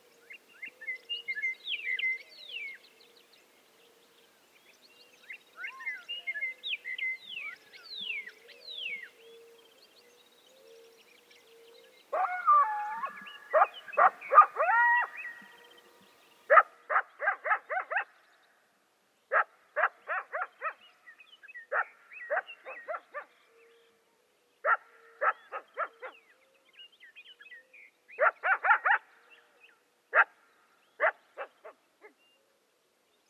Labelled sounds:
Scott's Oriole (Icterus parisorum)
- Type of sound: dawn song